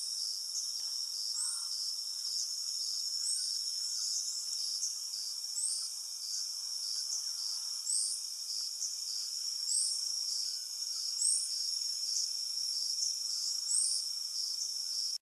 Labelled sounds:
Paradise Tanager (Tangara chilensis)
- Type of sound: dawn song